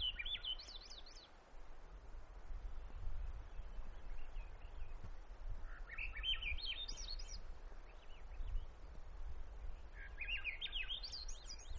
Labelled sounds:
Swainson's Thrush (Catharus ustulatus)
- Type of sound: song